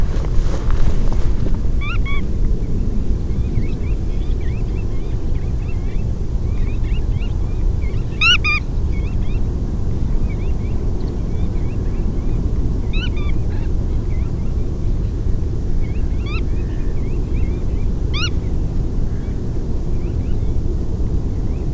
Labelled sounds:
Bar-tailed Godwit (Limosa lapponica)
- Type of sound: flight call
- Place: Ireland (near Tacumshane), Wexford, County Wexford, Ireland
- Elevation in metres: 0
- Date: 2021-09-13 14:00